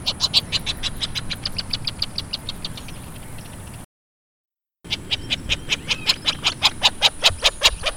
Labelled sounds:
Northern Jacana (Jacana spinosa)
- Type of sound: call
- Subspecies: spinosa
- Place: Palo Grande, Alanje, Provincia de Chiriquí, Panama
- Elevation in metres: 10
- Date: 2018-07-11 10:05